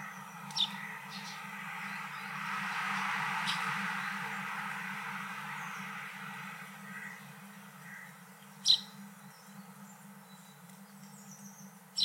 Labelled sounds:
House Sparrow (Passer domesticus)
- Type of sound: call